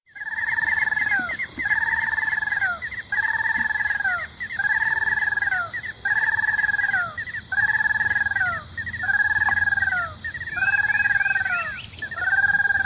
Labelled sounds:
Ash-throated Crake (Mustelirallus albicollis)
- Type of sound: duet, song
- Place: Eldorado, Mato Grosso do Sul state, Brazil
- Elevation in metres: 340
- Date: 2012-07-09 17:11